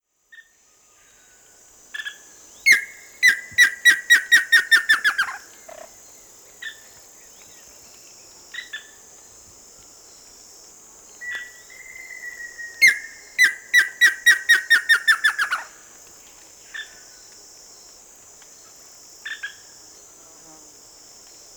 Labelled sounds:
White-lined Antbird (Myrmoborus lophotes)
- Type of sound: song
- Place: Madre de Dios, CICRA-Los Amigos Research Station, Peru
- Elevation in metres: 280
- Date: 2010-08-20
- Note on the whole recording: in second growth at edge of lowland tropical forest; Field Number: JRS 041